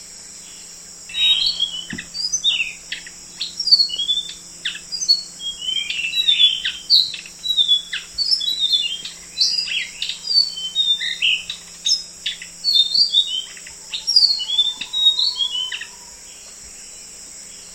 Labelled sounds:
Malaysian Blue Flycatcher (Cyornis turcosus)
- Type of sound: call
- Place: Lower Kinabatangan River, Sabah, Borneo, Malaysia
- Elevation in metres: 10
- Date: 2015-08-29 10:30